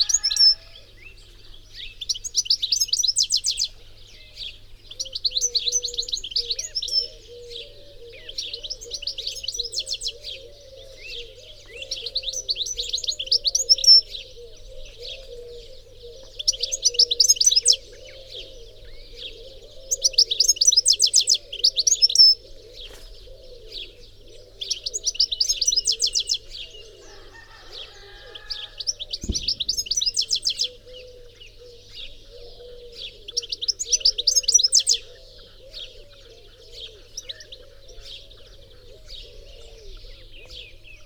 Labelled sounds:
European Goldfinch (Carduelis carduelis)
- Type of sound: song